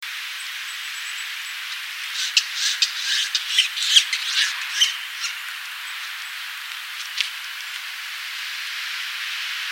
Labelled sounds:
Red-breasted Sapsucker (Sphyrapicus ruber)
- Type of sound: call
- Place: Kelley Point Park, North Portland, Multnomah County, Oregon, United States
- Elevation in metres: 10
- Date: 2020-03-19 12:21
- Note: Two birds interacting. Possible territory dispute?